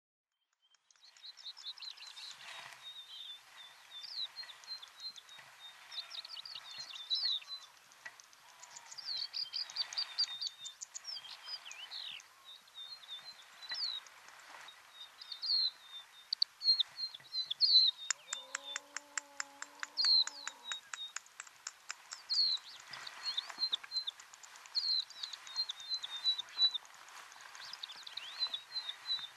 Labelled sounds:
Wing-snapping Cisticola (Cisticola ayresii)